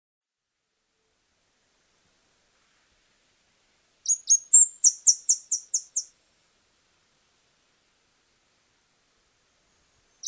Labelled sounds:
Saffron-billed Sparrow (Arremon flavirostris)
- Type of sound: Song
- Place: Las Garzas, norte de Santa Fe province, Argentina
- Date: 2005-03-23